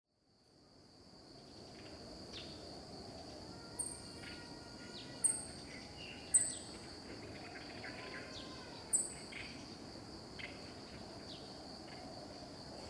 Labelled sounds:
Siberian Thrush (Geokichla sibirica)
- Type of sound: call
- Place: Tianlin Community, Shanghai, China
- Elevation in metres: 10
- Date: 2022-09-30 06:50